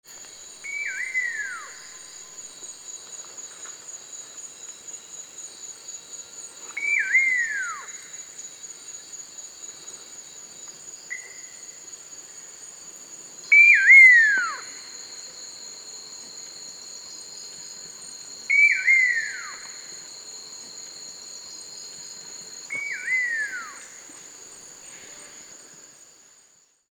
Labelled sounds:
Great Eared Nightjar (Lyncornis macrotis)
- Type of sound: song
- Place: Cambodia Prey Veng, Preah Vihear, Cambodia
- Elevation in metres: 90
- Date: 2012-12-26 17:35